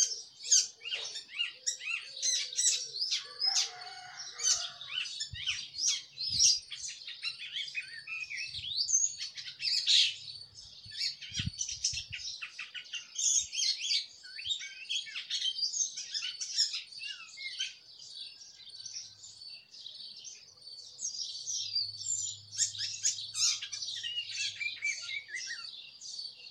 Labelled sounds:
Icterine Warbler (Hippolais icterina)
- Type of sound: song